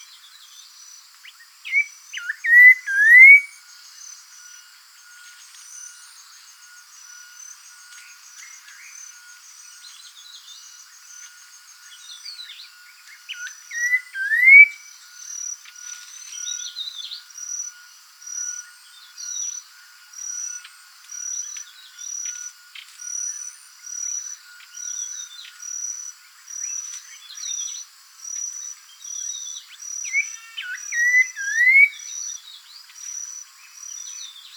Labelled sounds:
Tanzanian Illadopsis (Illadopsis distans)